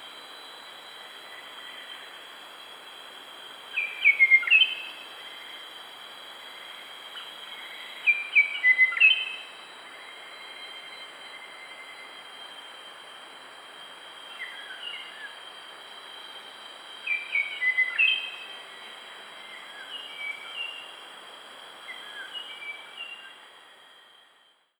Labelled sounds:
Spotted Fantail (Rhipidura perlata)
- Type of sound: song